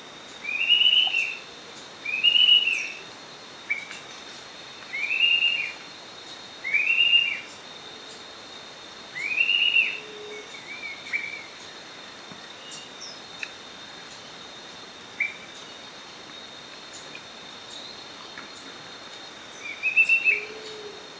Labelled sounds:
Sibilant Sirystes (Sirystes sibilator)
- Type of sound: song
- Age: adult
- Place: Taquaral de Goiás, Taquaral de Goiás, Goiás, Brazil
- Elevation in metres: 750
- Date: 2022-05-27 6:54